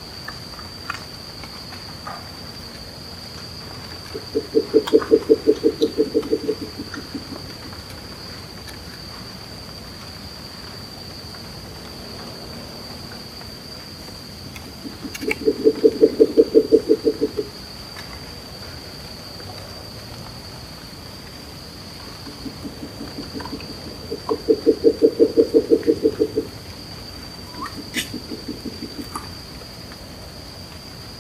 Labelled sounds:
Spectacled Owl (Pulsatrix perspicillata)
- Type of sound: song